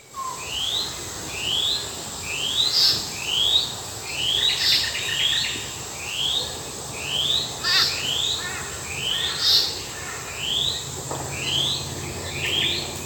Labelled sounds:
Spectacled Monarch (Symposiachrus trivirgatus)
- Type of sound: song
- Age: adult
- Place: Bilambil Heights, New South Wales, Australia
- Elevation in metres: 0
- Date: 2020-10-22 16:22
- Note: song of repeated upslurped notes